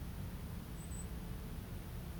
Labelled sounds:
Goldcrest (Regulus regulus)
- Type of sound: call
- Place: Arnhem, Arnhem, Gelderland, Netherlands
- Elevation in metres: 10
- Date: 2015-10-01 01:50